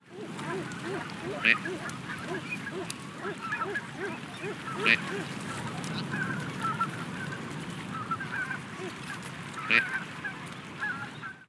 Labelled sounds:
Gadwall (Mareca strepera)
- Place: Matsalu National Park, Lihula Parish, Lääne County, Estonia
- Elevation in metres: 0
- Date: 2014-05-09 08:00
- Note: Recorded while in a hide in a small islet, view was obstructed. There were flocks of geese in and out, swimming and flying over, several Mute Swans and a pair of Herring Gulls on islet